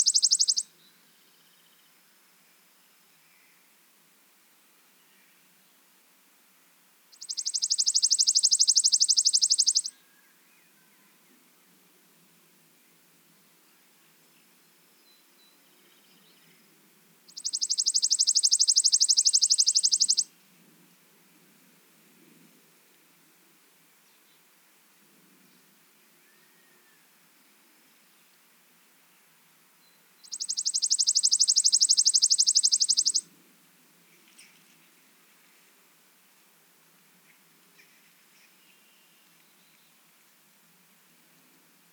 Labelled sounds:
Chipping Sparrow (Spizella passerina)
- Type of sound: song